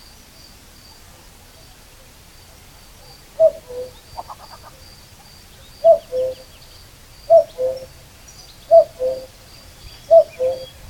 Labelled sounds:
Common Cuckoo (Cuculus canorus)
- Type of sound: song